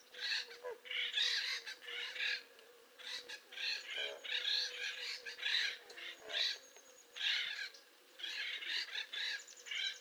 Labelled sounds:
Acorn Woodpecker (Melanerpes formicivorus)
- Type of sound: call